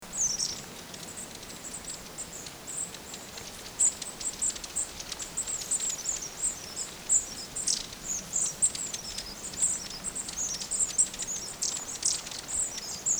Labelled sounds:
Long-tailed Tit (Aegithalos caudatus)
- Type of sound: alarm call, call
- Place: Naturpark Stromberg-Heuchelberg, Baden-Württemberg, Germany
- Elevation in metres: 380
- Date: 2015-11-17
- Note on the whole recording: In treetops of deciduous forest. Noon